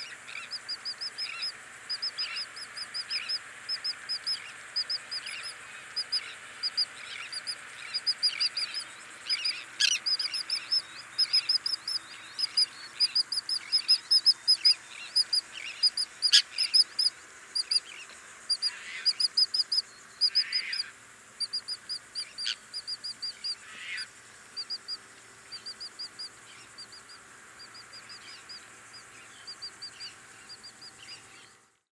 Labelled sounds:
Cabot's Tern (Thalasseus acuflavidus)
- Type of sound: flight call